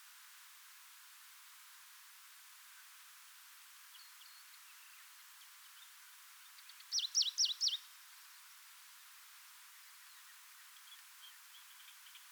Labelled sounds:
Dusky Warbler (Phylloscopus fuscatus)
- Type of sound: song